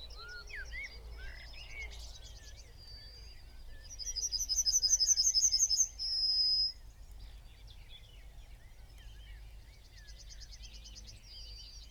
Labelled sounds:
Yellowhammer (Emberiza citrinella)
- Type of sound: song